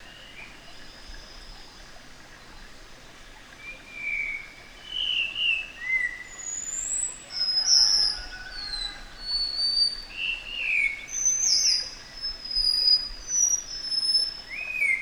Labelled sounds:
Taiwan Whistling Thrush (Myophonus insularis)
- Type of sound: song
- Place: 嘉義--竹崎光華頂笨仔第一鄰(Chiayi--Zhuqi Guanghua Dingbenzai Neighbor 1st), Taiwan
- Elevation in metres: 950
- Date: 2021-03-28 05:30